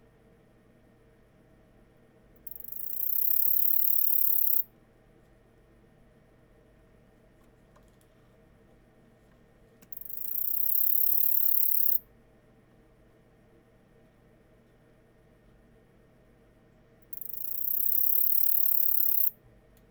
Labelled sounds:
Greek Predatory Bush-cricket (Saga hellenica)
- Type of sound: calling song